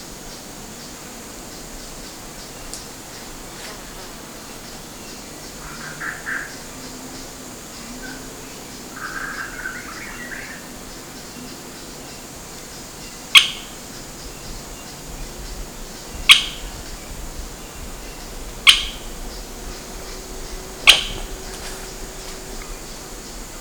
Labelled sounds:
African Goshawk (Accipiter tachiro)
- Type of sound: song